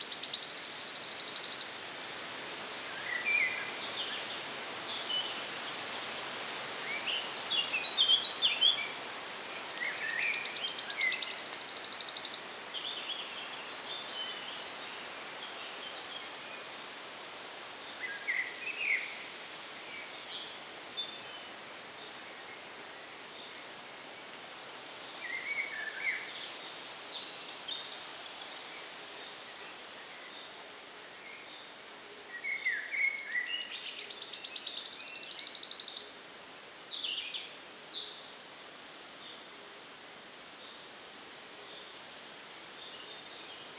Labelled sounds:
Wood Warbler (Phylloscopus sibilatrix)
- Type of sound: song